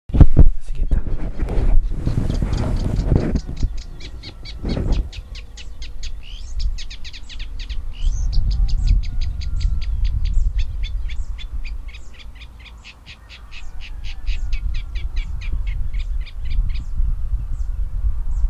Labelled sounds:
Eurasian Reed Warbler (Acrocephalus scirpaceus)
- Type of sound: song
- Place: arroyo de San juan, sevilla, andalucía, Spain
- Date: 2014-05-06